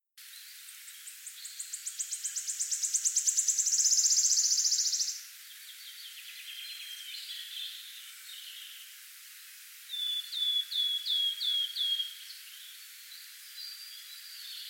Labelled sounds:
Wood Warbler (Phylloscopus sibilatrix)
- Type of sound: song
- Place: Hilversum, Hilversum, Noord-Holland, Netherlands
- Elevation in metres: 20
- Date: 2012-05-13 12:00